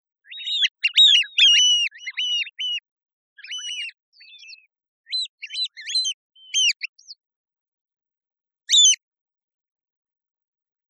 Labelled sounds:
African Oystercatcher (Haematopus moquini)
- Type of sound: flight call
- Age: adult
- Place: Walvis Bay, Erongo Region, Namibia
- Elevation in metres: 0
- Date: 1965-04-25 09:30